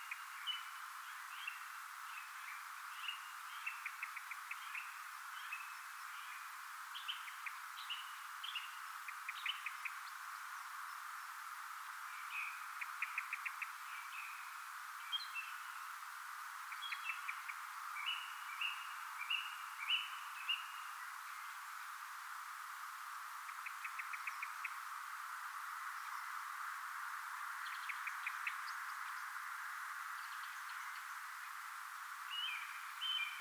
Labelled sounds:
Song Thrush (Turdus philomelos)
- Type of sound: song